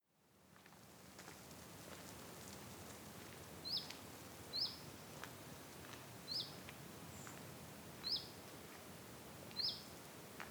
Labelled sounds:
Common Chiffchaff (Phylloscopus collybita)
- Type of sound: call
- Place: Naturpark Stromberg-Heuchelberg, Baden-Württemberg, Germany
- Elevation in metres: 400
- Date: 2017-09-26 16:13
- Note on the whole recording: Sweeoo call. Dense young mixed forest stands and brambles. High Pass Filter 75 Hz 48 dB, 400 Hz 6 dB. Common Chiffchaff (Phylloscopus collybita) sweeoo calls 2017